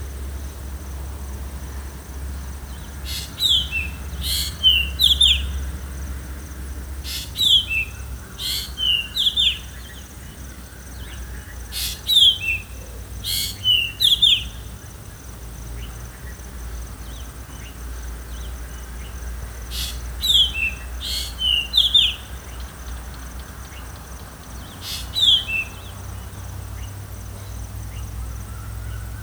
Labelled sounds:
Black Drongo (Dicrurus macrocercus)